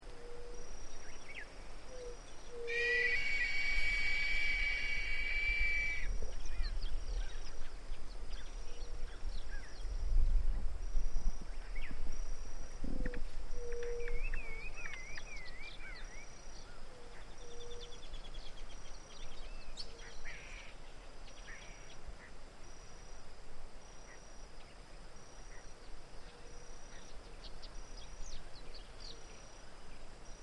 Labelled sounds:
Great Black Hawk (Buteogallus urubitinga)
- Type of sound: call
- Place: Pantanal Wildlife Center, MT, Brazil
- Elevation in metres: 110
- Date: 2011-09-01 08:24
- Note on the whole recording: Grating cries ~20sec apart. Bird was perched openly in a large leafless tree ~25m away. Some wind noise. Habitat is tropical deciduous woodland in dry season